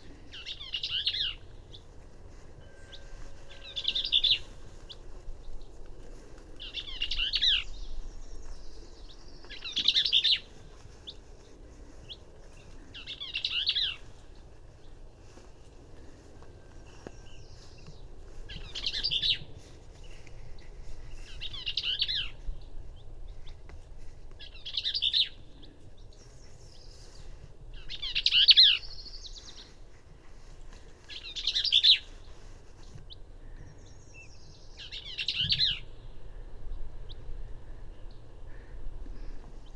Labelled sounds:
Bell's Vireo (Vireo bellii)